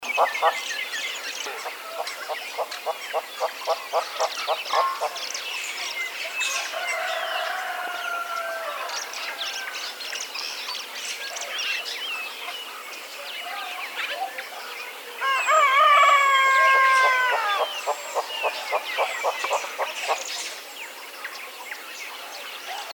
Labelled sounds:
Jackson's Hornbill (Tockus jacksoni)
- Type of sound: call
- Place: Sandia Lodge nr Lake Baringo, Kenya
- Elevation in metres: 1000
- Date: 2018-11-20 06:09